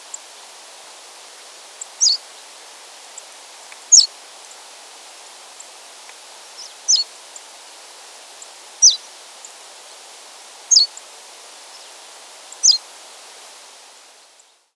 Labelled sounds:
Pallas's Reed Bunting (Emberiza pallasi)
- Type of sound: call